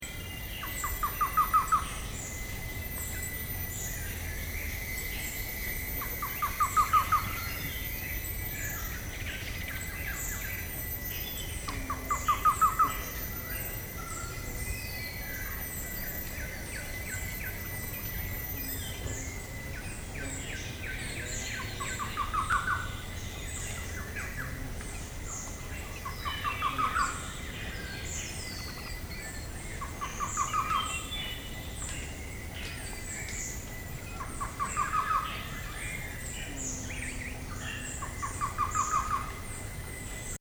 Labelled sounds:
Orange-breasted Trogon (Harpactes oreskios)
- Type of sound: song
- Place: Ban Bang Thieo, Khao Nor Chuchi, Krabi, Thailand
- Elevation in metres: 80
- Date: 2002-04-10